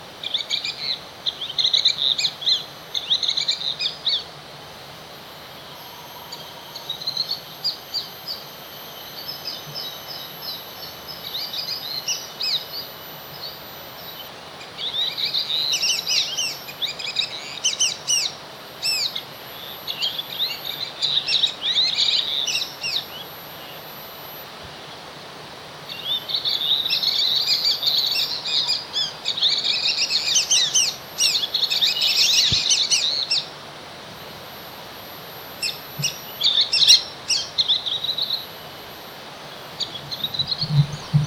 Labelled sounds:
Whiskered Treeswift (Hemiprocne comata)
- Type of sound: call
- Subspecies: comata
- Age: adult
- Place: Kinta District (near Ipoh), Negeri Perak, Malaysia
- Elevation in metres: 220
- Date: 2020-01-02 07:58
- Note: I was surprised to see five Whiskered Treeswifts together in one location. I have almost always seen them in pairs. I have seen three before, where there was a courtship ‘battle’ for a female. But on this occasion 5 birds were amicably together on a bare tree, foraging intermittently and extremely vocal; at least 2 were female and 2 males. Well (1999), on social organisation, states “Nearly always a territorial pair .… or at most a pair plus recent offspring …. A no stage do Grey-rumped Treeswift-type gatherings form ….” Chantler (Chantler P. 1995. Swifts: A Guide to the Swifts and Treeswifts of the World) says “Usually seen alone, or in pairs, although can be seen in groups of up to six”. The group of five birds showed no conflict and even sat of the same branch. As I mentioned, they were very vocal together. Both males and females vocalised and often at the same time. I took the opportunity to get call recordings. Calls made were the high pitched, up to 16 kHz and of the ‘kwi-kwi-kwi’ or ‘shi-shi-shi’ variety